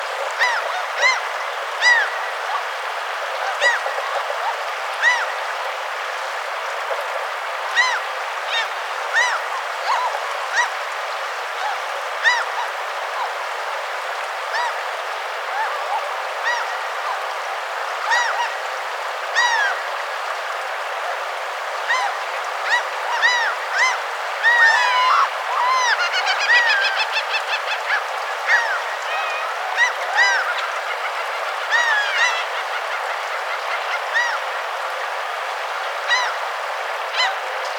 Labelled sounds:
White-eyed Gull (Ichthyaetus leucophthalmus)
- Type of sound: call
- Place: Wadi El Gemal National Park, Red Sea Governate, Egypt
- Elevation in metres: 10
- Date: 2013-07-29 8:11
- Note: group of birds calling from a hotel pool